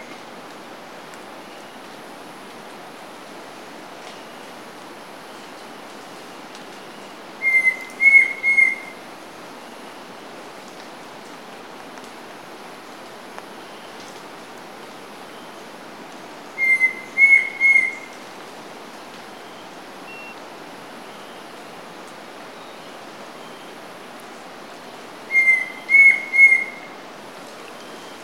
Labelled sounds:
White-bellied Antpitta (Grallaria hypoleuca)
- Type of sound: song